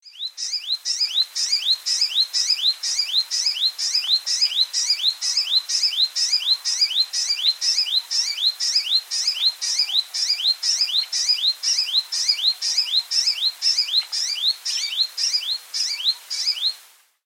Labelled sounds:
Collared Sunbird (Hedydipna collaris)
- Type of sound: alarm call
- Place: Kowie River valley, Bathurst District, Eastern Cape, South Africa
- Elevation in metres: 110
- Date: 2021-05-22 08:17
- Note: Calling from riverine bush in a deep valley